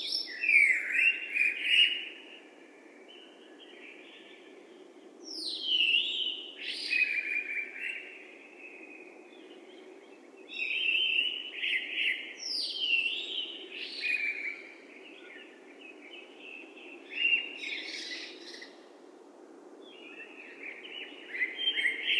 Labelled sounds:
Chinese Blackbird (Turdus mandarinus)
- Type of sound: dawn song